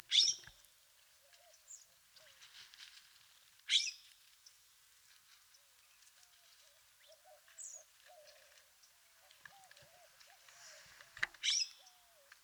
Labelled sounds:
Woodhouse's Scrub Jay (Aphelocoma woodhouseii)
- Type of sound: call
- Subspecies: sumichrasti
- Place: Guadalupe Hidalgo, San Lorenzo Cacaotepec, Oaxaca, Mexico
- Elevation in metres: 1600
- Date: 2022-01-04 09:30